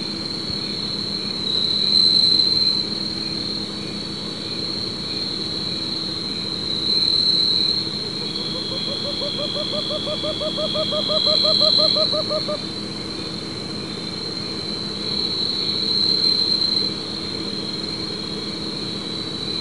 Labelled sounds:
Cinnamon Screech Owl (Megascops petersoni)
- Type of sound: song